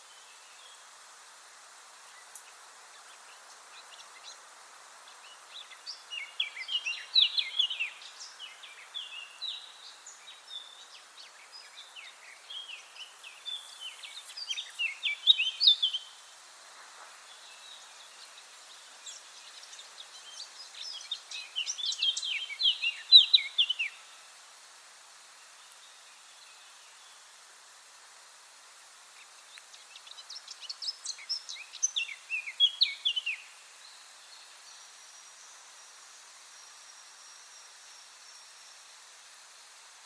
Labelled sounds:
Eurasian Blackcap (Sylvia atricapilla)
- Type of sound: song